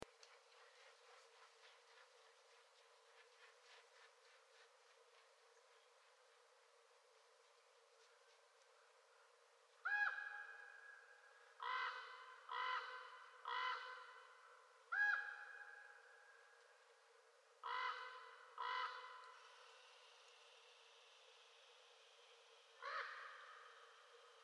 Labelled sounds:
Northern Raven (Corvus corax)
- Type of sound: one raven's wing beats as it flys in opens the sound byte. a squirrel's chatter
- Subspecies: sinuatus
- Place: Coconino National Forest (near Payson), Coconino County, Arizona, United States
- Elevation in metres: 2300
- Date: 2019-08-24 05:33